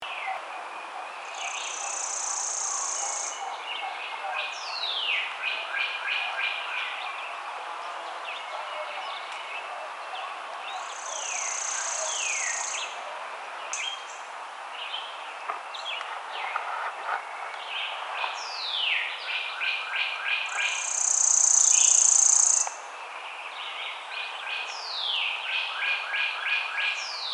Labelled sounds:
Worm-eating Warbler (Helmitheros vermivorum)
- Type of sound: song
- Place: Sewanee, TN, United States
- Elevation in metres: 570
- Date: 2010-04-23 08:41